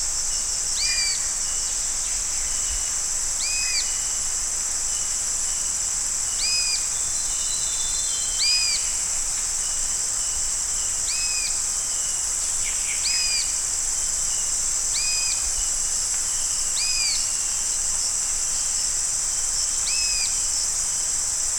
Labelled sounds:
Whiskered Treeswift (Hemiprocne comata)
- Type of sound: song
- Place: Malua, Sabah, Borneo, Malaysia
- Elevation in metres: 300